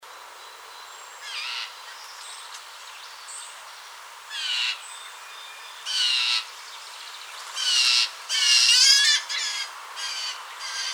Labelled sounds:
Blue Jay (Cyanocitta cristata)
- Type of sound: begging call
- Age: juvenile
- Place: Elkins Park, PA, United States
- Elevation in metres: 60
- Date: 2013-07-04 07:45